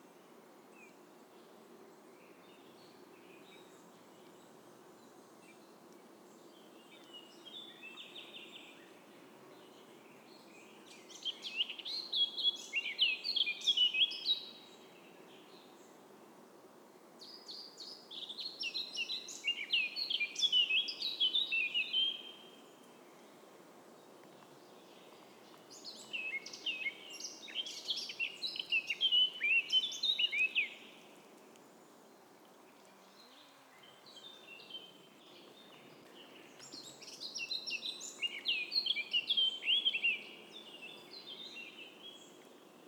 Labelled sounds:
Eurasian Blackcap (Sylvia atricapilla)